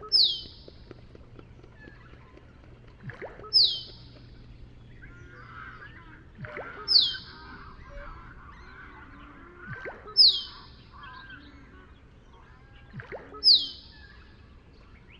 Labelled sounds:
Musk Duck (Biziura lobata)
- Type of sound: song